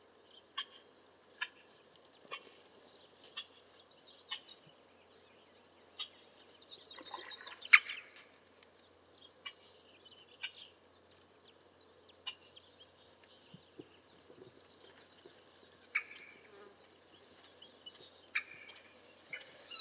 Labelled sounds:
Great-tailed Grackle (Quiscalus mexicanus)